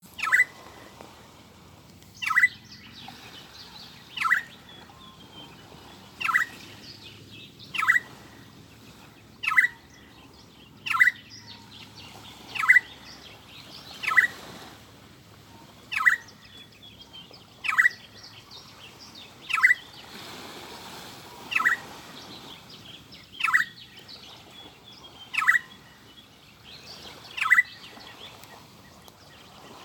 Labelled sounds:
Little Friarbird (Philemon citreogularis)
- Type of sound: dawn song
- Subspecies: sordidus
- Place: Nightcliff, Darwin Municipality, Northern Territory, Australia
- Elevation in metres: 10
- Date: 2022-10-10 05:52